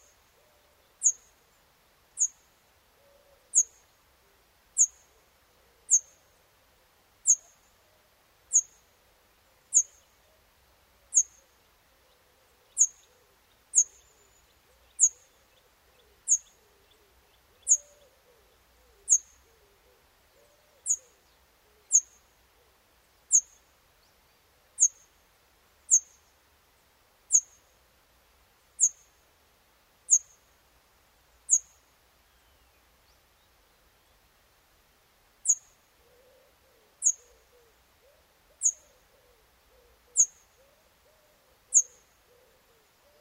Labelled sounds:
Cirl Bunting (Emberiza cirlus)